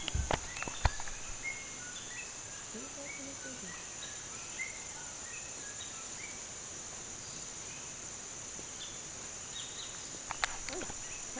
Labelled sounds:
Yellow-tailed Oriole (Icterus mesomelas)
- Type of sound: song
- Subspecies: salvinii
- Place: Area of Selva Bananito lodge, Limón, Costa Rica
- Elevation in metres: 100
- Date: 2018-03-10 16:00
- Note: Habitat forest edge